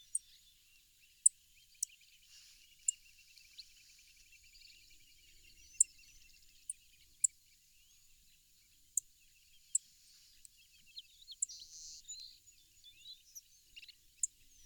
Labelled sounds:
Savannah Sparrow (Passerculus sandwichensis)
- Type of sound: call